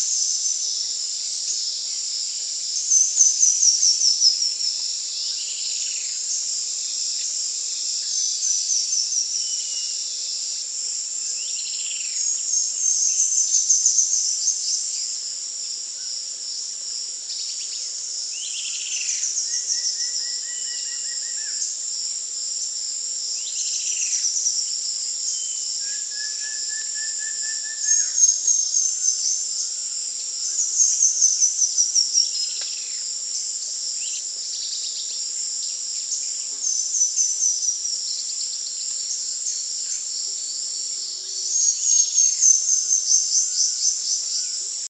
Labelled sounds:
White-eyed Stipplethroat (Epinecrophylla leucophthalma)